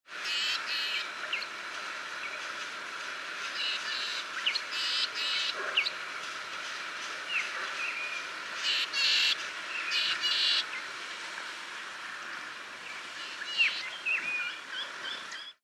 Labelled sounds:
Southern Fiscal (Lanius collaris)
- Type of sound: song
- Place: Wakkerstroom area, Kwazulu-Natal, South Africa
- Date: 2014-11-06 11:00